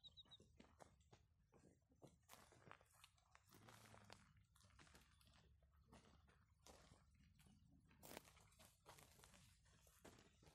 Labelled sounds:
Asian Desert Warbler (Curruca nana)
- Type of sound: song
- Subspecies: nana
- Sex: male
- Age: adult
- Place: Bugyly, Enbekshikazakh District, Almaty Province, Kazakhstan
- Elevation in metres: 1000
- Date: 2022-05-27 08:00